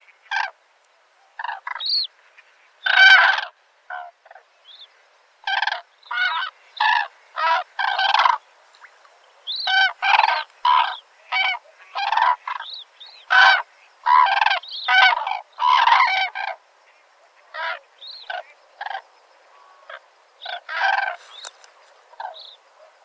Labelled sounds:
Common Crane (Grus grus)
- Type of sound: flight call
- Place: Grosseto, Provincia di Grosseto, Toscana, Italy
- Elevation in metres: 0
- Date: 2009-10-31 18:30